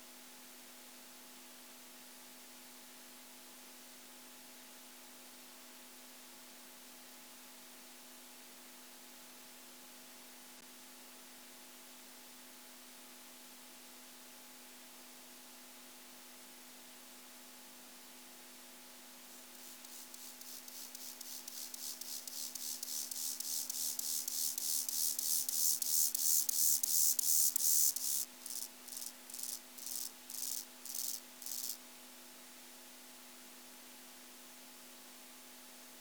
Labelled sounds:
Chorthippus mollis
- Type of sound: calling song